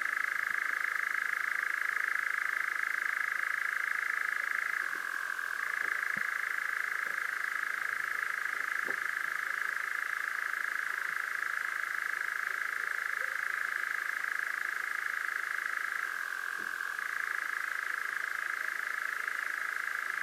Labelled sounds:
European Nightjar (Caprimulgus europaeus)
- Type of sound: song